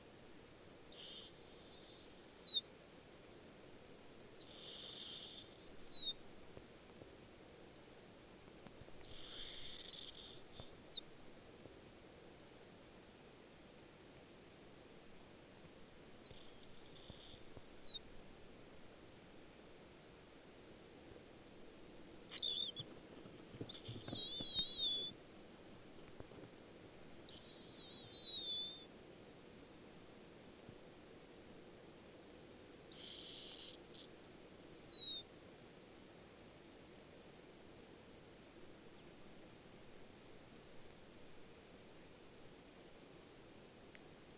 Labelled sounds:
Snowy Owl (Bubo scandiacus)